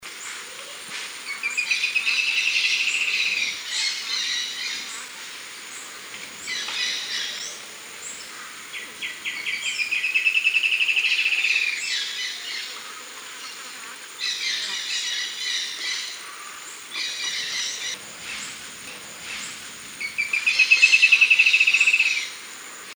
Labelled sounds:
Pygmy Antwren (Myrmotherula brachyura)
- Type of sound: song
- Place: Reserva Extrativista Alto Juruá. Foz do Breu, Brazil
- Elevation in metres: 240
- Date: 1999-09-14 09:45
- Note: Edge of várzea forest